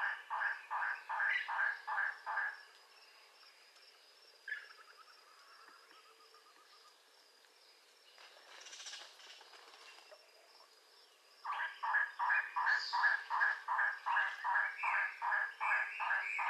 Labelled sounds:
Elegant Trogon (Trogon elegans)
- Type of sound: song